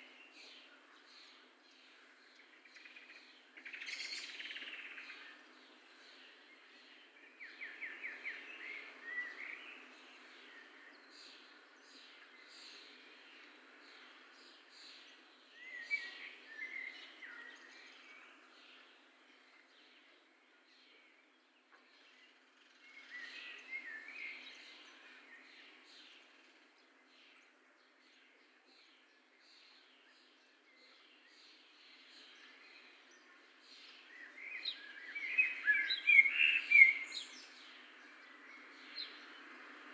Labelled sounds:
Common Blackbird (Turdus merula)